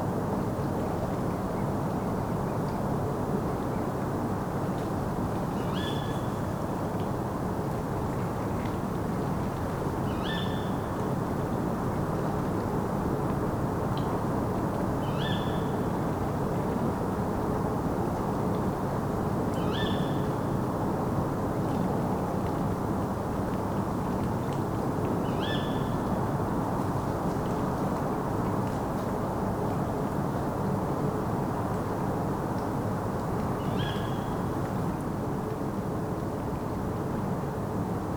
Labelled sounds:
Tawny Owl (Strix aluco)
- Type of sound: flight call